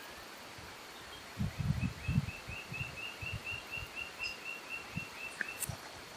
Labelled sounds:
Lineated Woodpecker (Dryocopus lineatus)
- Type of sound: call
- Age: adult
- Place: Itauçu, Fazenda Serrinha-Goiás, Brazil
- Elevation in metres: 850
- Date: 2022-07-07 8:53